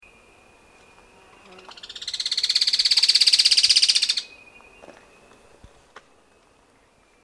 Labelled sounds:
Flammulated Treehunter (Thripadectes flammulatus)
- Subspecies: flammulatus
- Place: San Lorenzo ridge, Colombia
- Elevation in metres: 2500